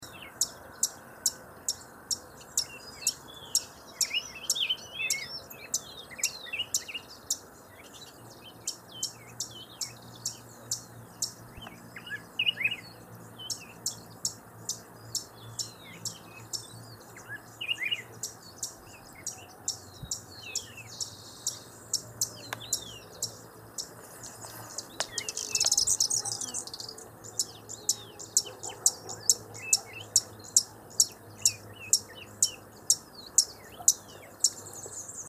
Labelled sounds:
Sparkling Violetear (Colibri coruscans)
- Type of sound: song
- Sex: male
- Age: adult
- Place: Quito, Calderón, Pichincha, Ecuador
- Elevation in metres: 2500
- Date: 2020-04-19 07:30